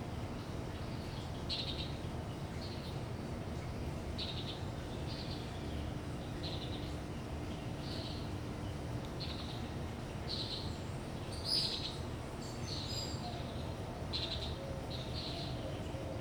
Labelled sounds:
Antillean Nighthawk (Chordeiles gundlachii)
- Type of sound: call